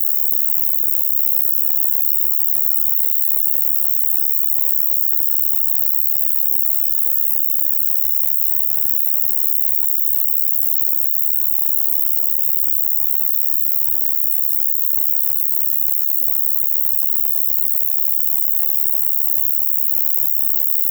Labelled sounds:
Roesel’s Bush-cricket (Roeseliana roeselii)
- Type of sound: calling song